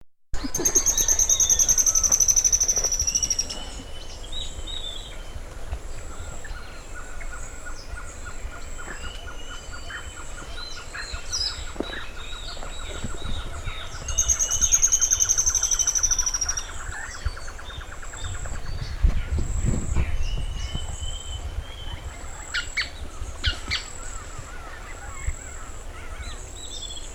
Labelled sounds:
White-bellied Piculet (Picumnus spilogaster)
- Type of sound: song
- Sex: male
- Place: left bank of Rio Uraricuera, just east of BR-174, Roraima, Brazil
- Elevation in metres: 80
- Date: 2017-01-26 07:30